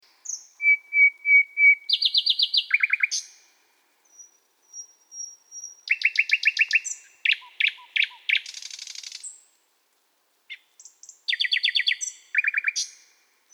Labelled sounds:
Common Nightingale (Luscinia megarhynchos)
- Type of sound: song
- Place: Hamar, Hedmark, Norway
- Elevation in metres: 200
- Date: 2022-05-21 23:57